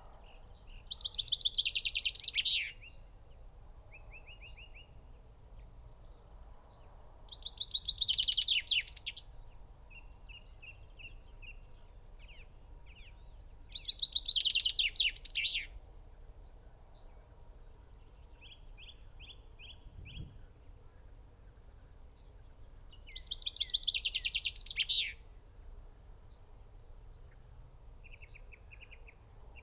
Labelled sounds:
Common Chaffinch (Fringilla coelebs)
- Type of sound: song